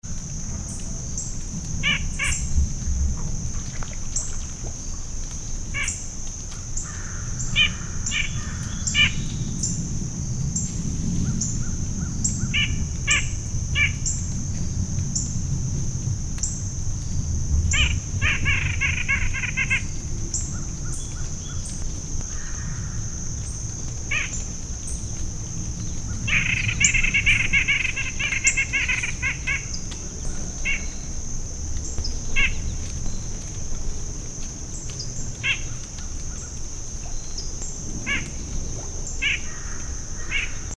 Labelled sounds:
White-breasted Nuthatch (Sitta carolinensis)
- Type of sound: call
- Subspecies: carolinensis
- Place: Cherohala Skyway, Rafter Road Wetland, Tennessee, United States
- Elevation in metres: 500
- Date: 2011-09-04
- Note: calling as it moved up and down tree trunks next to a wetland